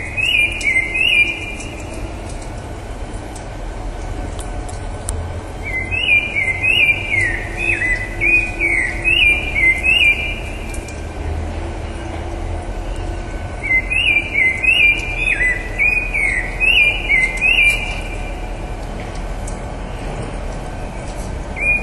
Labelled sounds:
Rufous-bellied Thrush (Turdus rufiventris)
- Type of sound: song